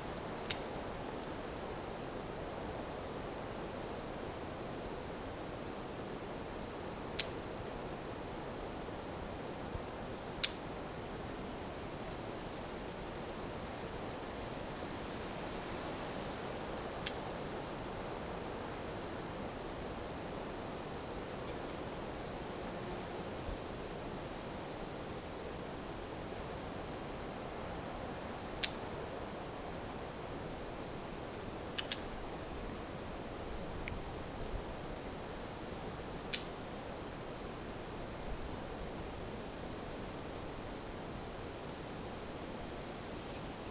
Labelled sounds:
Red-flanked Bluetail (Tarsiger cyanurus)